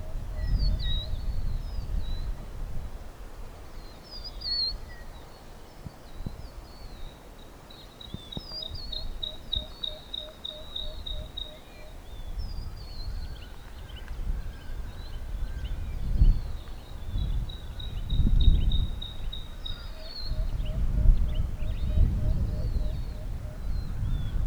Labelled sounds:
Acacia Pied Barbet (Tricholaema leucomelas)
- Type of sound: call